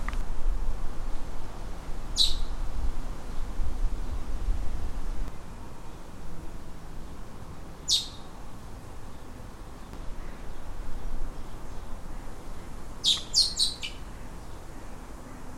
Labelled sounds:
Common Blackbird (Turdus merula)
- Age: juvenile
- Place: Bangor, North Down, Northern Ireland, United Kingdom
- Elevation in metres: 30
- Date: 2013-07-03 15:30
- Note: Staccato calls from a juvenile Blackbird. According to Birds of the Western Palearctic and Snow (1958) - A Study of Blackbirds - the sharp and very loud calls are used by hidden fledged young when out of the nest but with only limited powers of flight